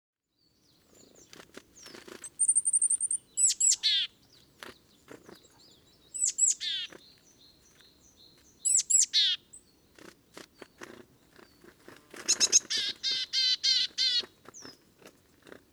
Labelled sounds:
Willow Tit (Poecile montanus)